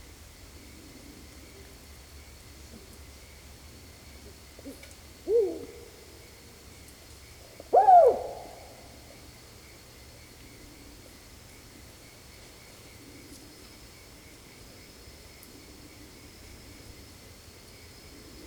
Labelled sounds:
Black-banded Owl (Strix huhula)